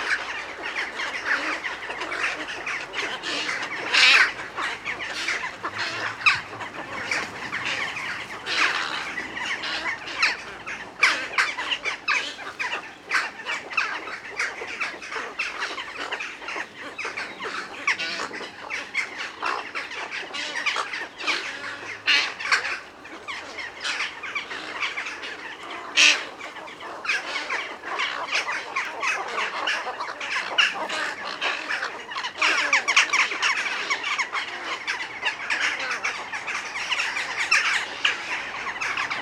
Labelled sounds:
Western Cattle Egret (Bubulcus ibis)